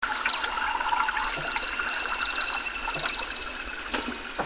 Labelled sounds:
White-banded Swallow (Atticora fasciata)
- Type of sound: call
- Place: Purus River, Boca do Acre, State of Amazonas, Brazil
- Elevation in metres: 150
- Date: 2016-05-19 06:30
- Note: FCF01645 - Fonoteca Casa da Floresta